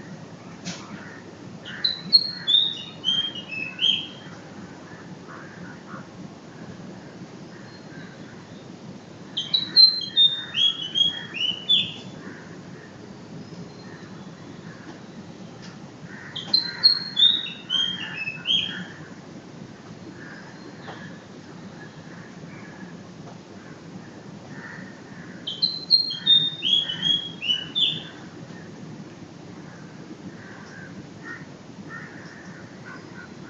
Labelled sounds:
White-spotted Fantail (Rhipidura albogularis)
- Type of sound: song